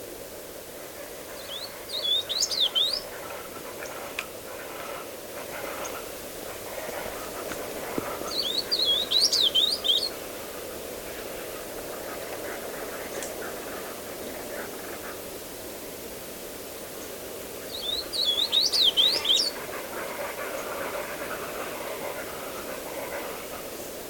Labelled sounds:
Red-breasted Chat (Granatellus venustus)
- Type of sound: song
- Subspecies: venustus
- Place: Barra de Potosí, Petatlán, Guerrero, Mexico
- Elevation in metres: 10
- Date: 2021-12-14 09:00